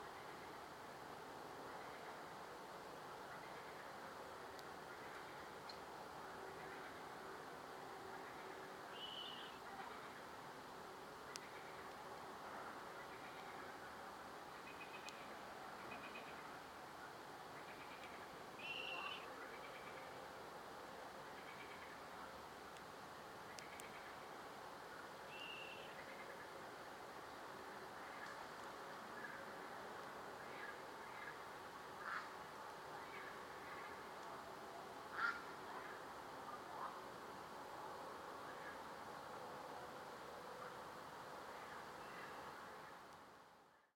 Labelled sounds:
Water Rail (Rallus aquaticus)
- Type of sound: nocturnal flight call